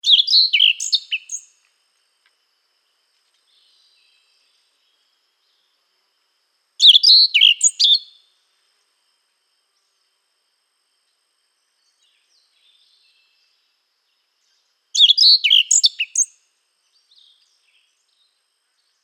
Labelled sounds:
Orange-billed Nightingale-Thrush (Catharus aurantiirostris)
- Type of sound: song
- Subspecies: clarus
- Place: Arroyo Hondo, Km 260 on Carretera 16 west of Yécora, Sonora, Mexico
- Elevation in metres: 1600
- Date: 2013-08-16 16:09
- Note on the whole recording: Individual No 2, 6th recording of it